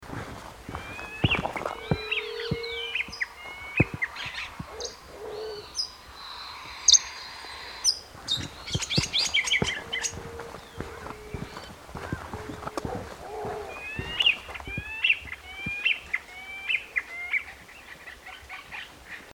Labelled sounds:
Great Rufous Woodcreeper (Xiphocolaptes major)
- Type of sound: song
- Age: adult
- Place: Pousada Piuval, Transpantaneira km 12, Poconé, MT, Brazil
- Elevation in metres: 120
- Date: 2020-11-04 08:00